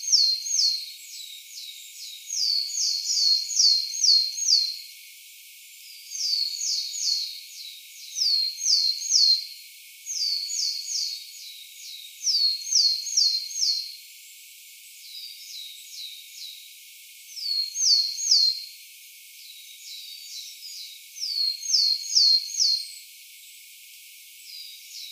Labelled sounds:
Willow Tit (Poecile montanus)